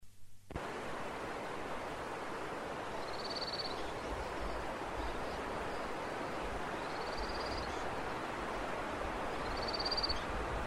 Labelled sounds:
White-chinned Thistletail (Asthenes fuliginosa)
- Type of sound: call, song
- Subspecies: plengei
- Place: Bosque Unchog, Huanuco, Peru
- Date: 2004-11-13 09:30